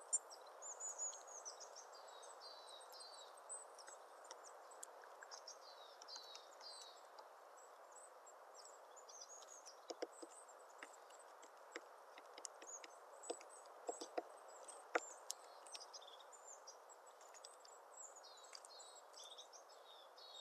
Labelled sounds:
Willow Tit (Poecile montanus)
- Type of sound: call